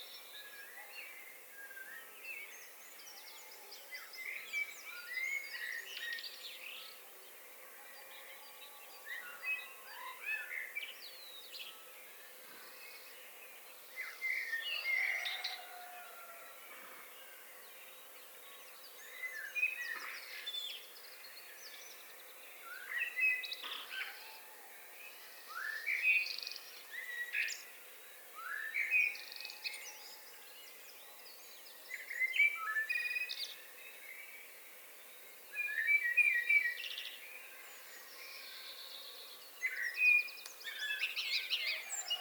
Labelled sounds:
Common Blackbird (Turdus merula)